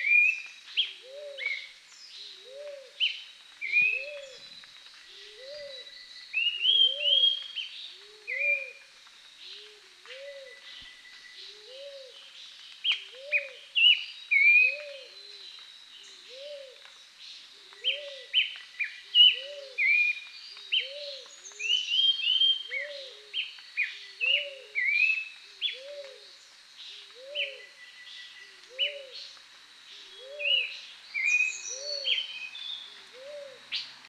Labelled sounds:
Horsfield's Babbler (Malacocincla sepiaria)
- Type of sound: song